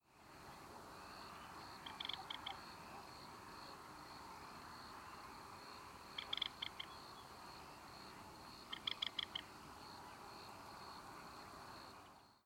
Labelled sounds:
Common Moorhen (Gallinula chloropus)
- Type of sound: nocturnal flight call
- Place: Villeneuve-lès-Maguelone, Hérault, Occitanie, France
- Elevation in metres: 0
- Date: 2020-06-11 00:00